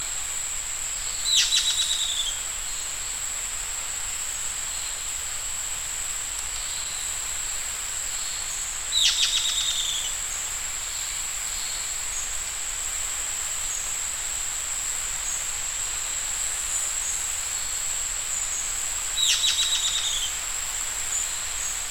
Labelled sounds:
Yellow-crowned Elaenia (Myiopagis flavivertex)
- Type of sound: song
- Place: Caño Colorado, Monagas, Venezuela
- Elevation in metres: 0
- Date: 1994-08-25
- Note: ID certainty 100%. (Archiv. tape 10 side B track 40 seq. A)